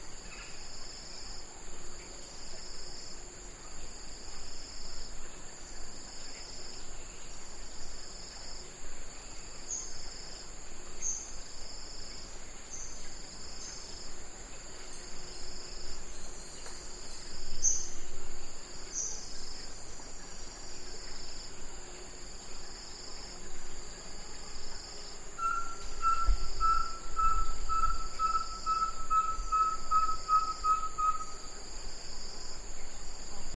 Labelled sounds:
Rusty-belted Tapaculo (Liosceles thoracicus)
- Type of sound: song